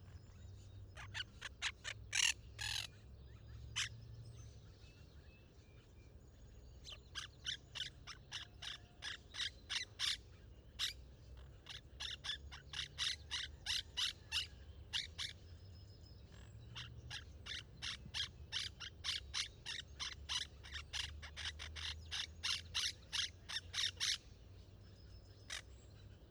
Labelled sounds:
Monk Parakeet (Myiopsitta monachus)
- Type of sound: call